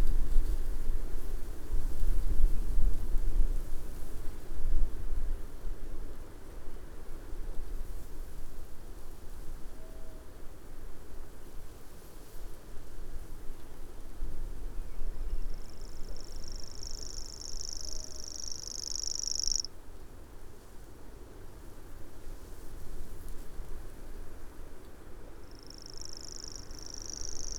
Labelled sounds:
Common Grasshopper Warbler (Locustella naevia)
- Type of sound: song